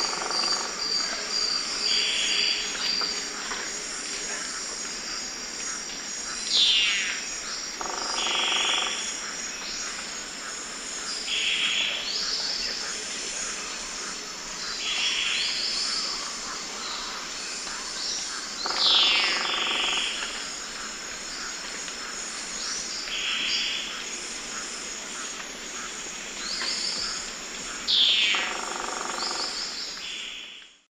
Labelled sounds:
White-crowned Manakin (Pseudopipra pipra)
- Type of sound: song